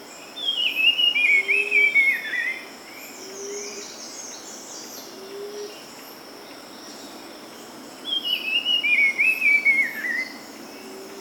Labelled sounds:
Flame-templed Babbler (Dasycrotapha speciosa)
- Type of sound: song